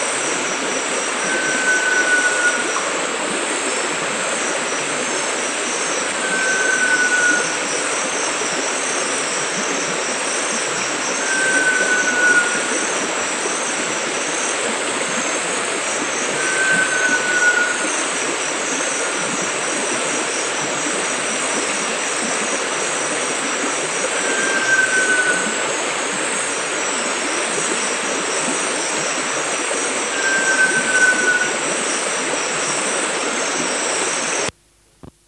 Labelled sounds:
Sunbittern (Eurypyga helias)